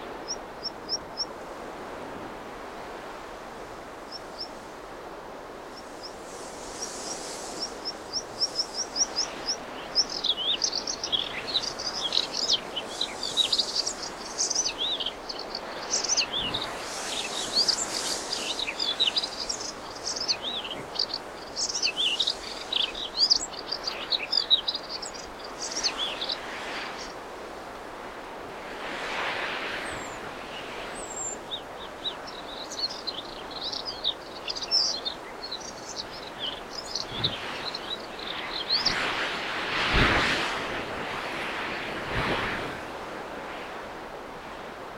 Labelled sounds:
Melodious Warbler (Hippolais polyglotta)
- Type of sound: song